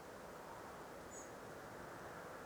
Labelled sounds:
European Robin (Erithacus rubecula)
- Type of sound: call, flight call, nocturnal flight call
- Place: Wijk bij Duurstede, Utrecht, Netherlands
- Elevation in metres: 4
- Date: 2022-10-03 05:44
- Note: Nocturnal migration. Recorded from backyard